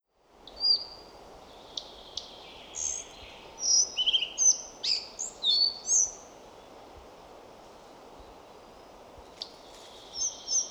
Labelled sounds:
Collared Flycatcher (Ficedula albicollis)
- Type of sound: song
- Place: Krainya Martynka, Irshavs'kyi district, Zakarpattia Oblast, Ukraine
- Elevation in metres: 850
- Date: 2023-05-02 17:55